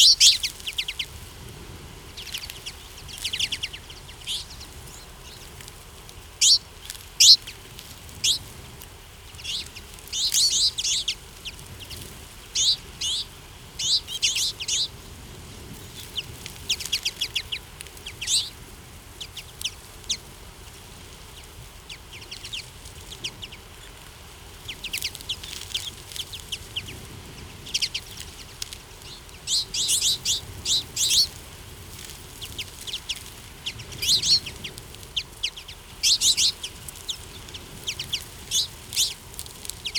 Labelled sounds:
Twite (Linaria flavirostris)
- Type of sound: call